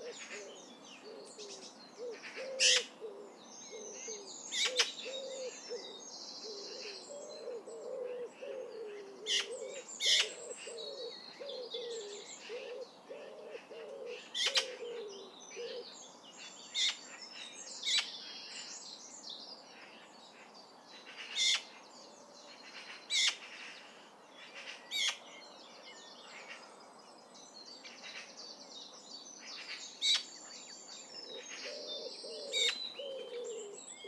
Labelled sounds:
Eurasian Magpie (Pica pica)
- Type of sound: call